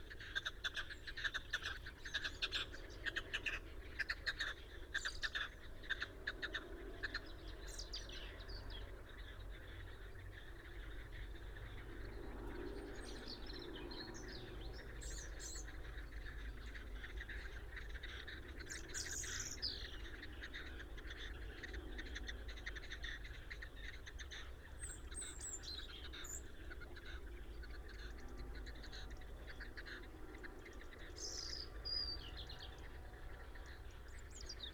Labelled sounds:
Red-legged Partridge (Alectoris rufa)